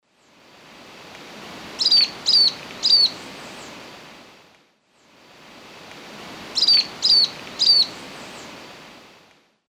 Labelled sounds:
Lemon-browed Flycatcher (Conopias cinchoneti)
- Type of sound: call
- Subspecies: cinchoneti
- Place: Zamora-Chinchipe: lower Loja-Zamora road, Ecuador
- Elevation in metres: 1350